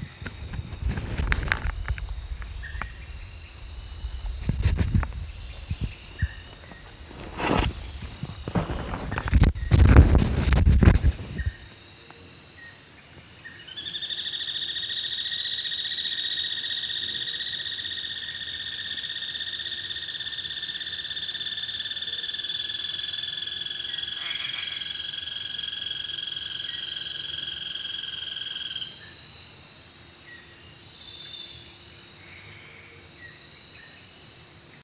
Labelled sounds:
Santa Marta Tapaculo (Scytalopus sanctaemartae)
- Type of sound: complete duet and song